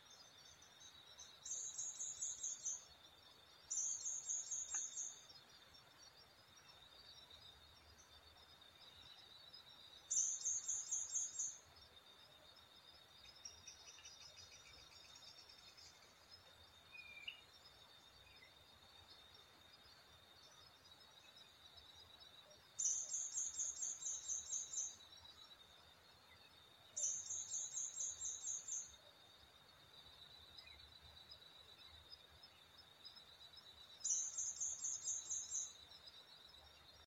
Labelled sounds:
White-throated Hummingbird (Leucochloris albicollis)
- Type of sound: song
- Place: Ubajay, Colón Department, Entre Rios, Argentina
- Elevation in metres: 20
- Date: 2022-03-21 10:00